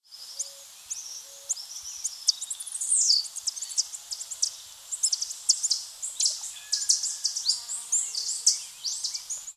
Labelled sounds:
Paradise Tanager (Tangara chilensis)
- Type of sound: call, song
- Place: Morro de Calzada, San Martín, Peru
- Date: 2008-01-01 11:10
- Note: ID certainty 100%. (Archiv. tape 524 side A track 117 seq. A)